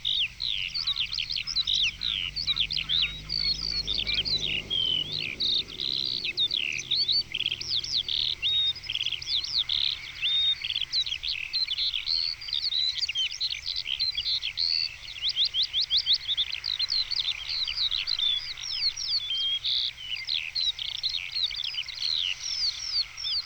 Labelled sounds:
Eurasian Skylark (Alauda arvensis)
- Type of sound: song